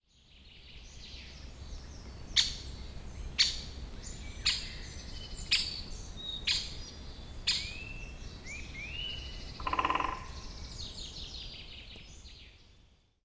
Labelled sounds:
Great Spotted Woodpecker (Dendrocopos major)
- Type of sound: call, drumming
- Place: Naturpark Stromberg-Heuchelberg, Baden-Württemberg, Germany
- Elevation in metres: 320
- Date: 2016-05-09